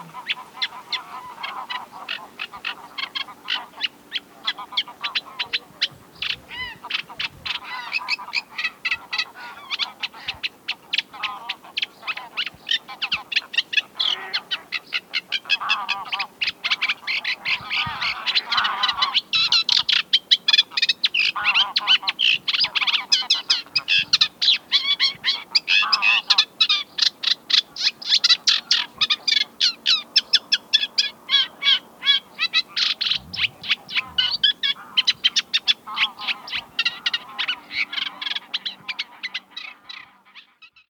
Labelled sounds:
Eurasian Reed Warbler (Acrocephalus scirpaceus)
- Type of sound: song